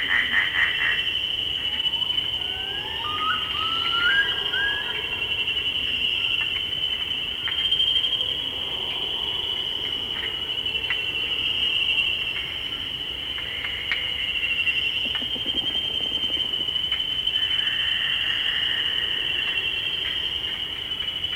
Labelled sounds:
Band-tailed Guan (Penelope argyrotis)
- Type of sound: song